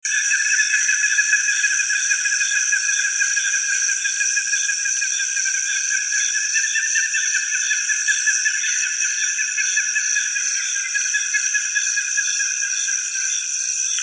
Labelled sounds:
Double-striped Thick-knee (Burhinus bistriatus)
- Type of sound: song
- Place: Escuela Cantón Salinas de Sisiguayo, Usulutan, El Salvador
- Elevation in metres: 10
- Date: 2014-01-11 20:00